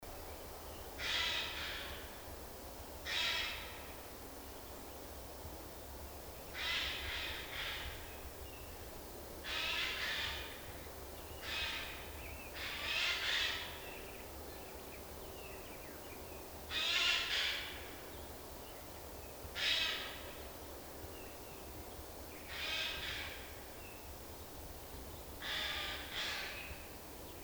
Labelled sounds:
Eurasian Jay (Garrulus glandarius)
- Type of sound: call
- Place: Furnes, Hosbjor, county of Hedmark, Norway
- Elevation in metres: 470
- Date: 2012-09-21